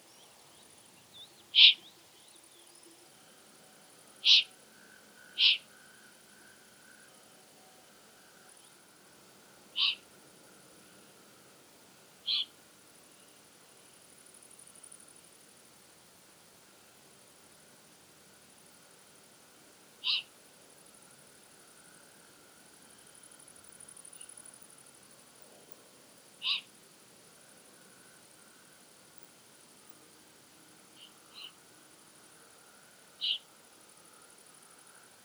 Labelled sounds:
Eurasian Eagle-Owl (Bubo bubo)
- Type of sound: begging call, call
- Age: juvenile
- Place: Tudela (near Ablitas), Navarra, Navarra, Spain
- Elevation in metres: 380
- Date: 2018-07-02 23:00